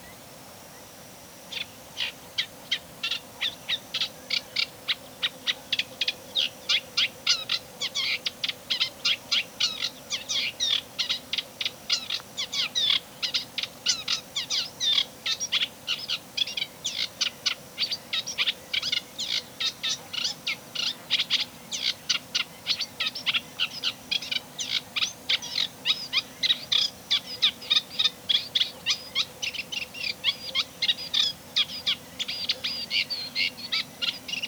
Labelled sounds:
Eurasian Reed Warbler (Acrocephalus scirpaceus)
- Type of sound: song
- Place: Karataş, Adana, Turkey
- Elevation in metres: 0
- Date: 2023-05-12 06:30